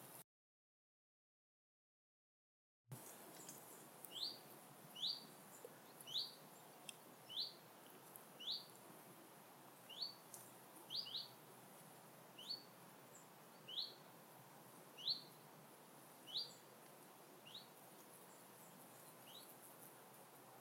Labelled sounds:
Common Chiffchaff (Phylloscopus collybita)
- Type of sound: call